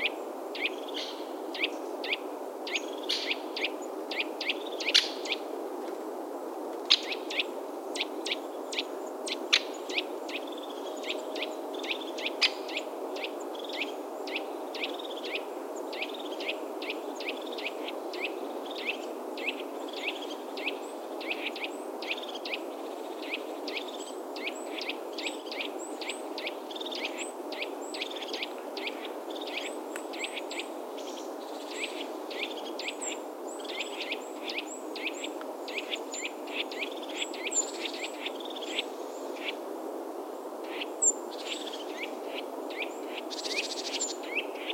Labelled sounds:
Eurasian Nuthatch (Sitta europaea)